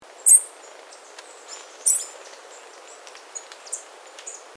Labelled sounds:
Scarlet-bellied Mountain Tanager (Anisognathus igniventris)
- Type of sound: call
- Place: Reserva Tapichalaca, Valladolid, Zamora-Chinchipe, Ecuador
- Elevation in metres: 2400
- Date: 2007-12-28 14:00